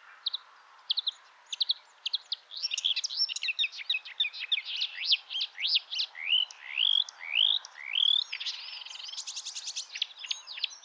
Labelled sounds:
Marsh Warbler (Acrocephalus palustris)
- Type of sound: song